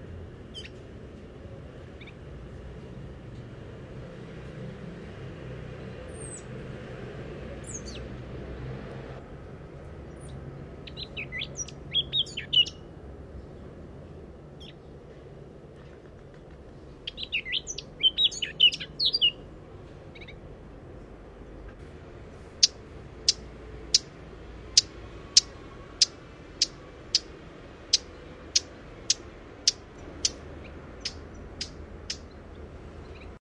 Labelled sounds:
Eurasian Blackcap (Sylvia atricapilla)